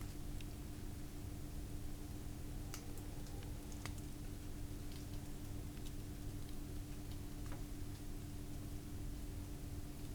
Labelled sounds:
Tawny Owl (Strix aluco)
- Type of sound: call